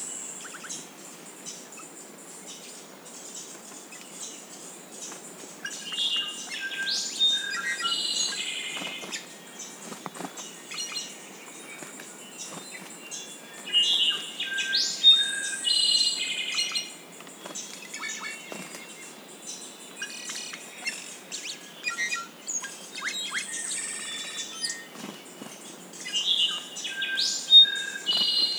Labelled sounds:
Slate-colored Solitaire (Myadestes unicolor)
- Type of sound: song